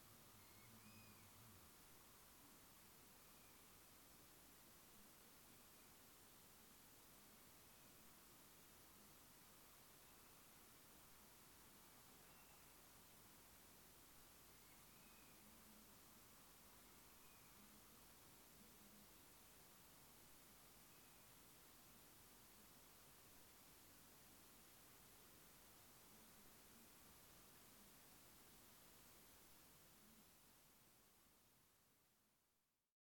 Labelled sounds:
European Golden Plover (Pluvialis apricaria)
- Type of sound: nocturnal flight call